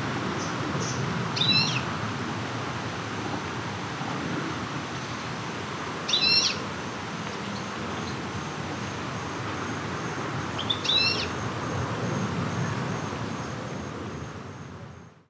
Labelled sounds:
European Goldfinch (Carduelis carduelis)
- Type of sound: call